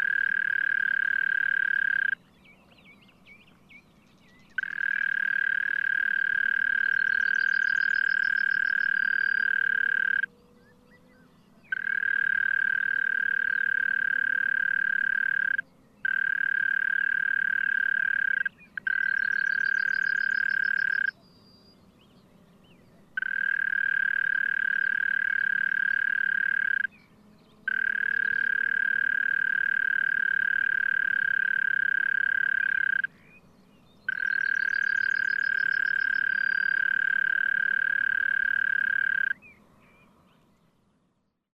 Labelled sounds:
European mole cricket (Gryllotalpa gryllotalpa)
- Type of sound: song